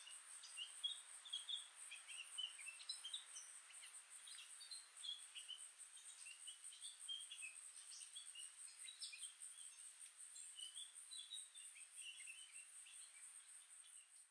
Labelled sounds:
Carmelite Sunbird (Chalcomitra fuliginosa)
- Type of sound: song